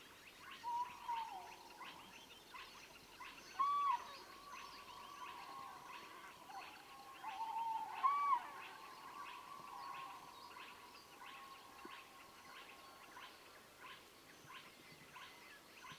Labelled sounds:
Tawny Owl (Strix aluco)